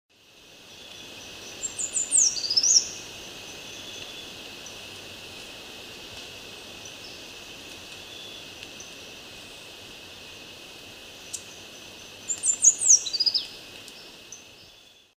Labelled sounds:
Choco Vireo (Vireo masteri)
- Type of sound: call, song
- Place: Esmeraldas: El Cristal Alto, Río Pachamama valley, Ecuador
- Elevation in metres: 1250